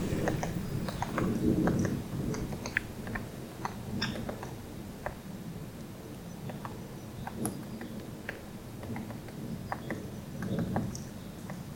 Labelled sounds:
Great Spotted Woodpecker (Dendrocopos major)
- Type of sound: eating
- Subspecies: major
- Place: Gmina Izabelin (near Izabelin C), warszawski zachodni, mazowieckie, Poland
- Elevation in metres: 90
- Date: 2017-02-02 14:00